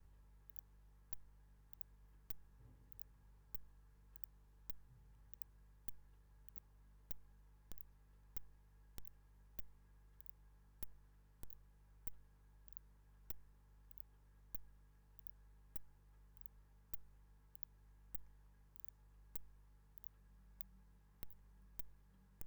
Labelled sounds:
Brunner's Plump Bush-cricket (Isophya brunneri)
- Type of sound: calling song
- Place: Crimea, Chetyrdag, Ukraine
- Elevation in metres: 1250
- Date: 2010-07-26 23:30